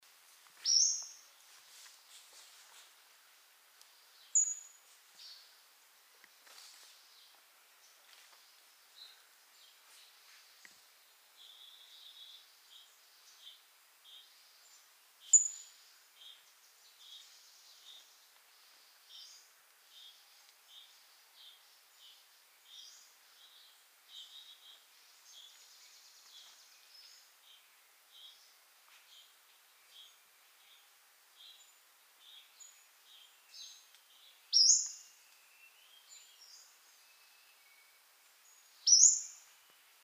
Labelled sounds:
Pacific-slope Flycatcher (Empidonax difficilis)
- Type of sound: call
- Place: REMM-- El Chalate Grande, Sonora, MX, Mexico
- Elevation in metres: 700
- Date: 2014-12-14 09:22